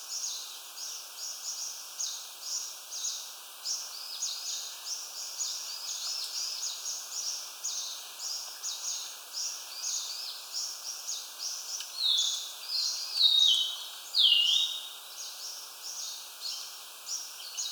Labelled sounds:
White-tailed Crested Flycatcher (Elminia albonotata)
- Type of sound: call